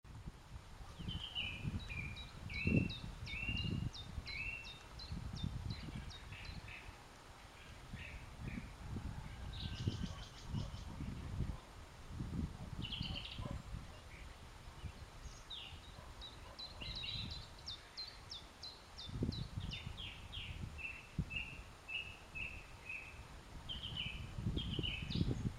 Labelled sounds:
Song Thrush (Turdus philomelos)
- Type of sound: song
- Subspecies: philomelos
- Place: Toky, Pidvolochys'kyi district, Ternopil's'ka oblast, Ukraine
- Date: 2019-03-31 18:51